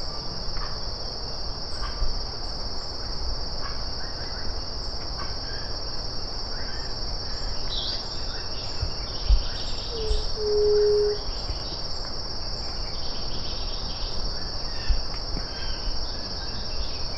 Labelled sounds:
White-tipped Dove (Leptotila verreauxi)
- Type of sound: song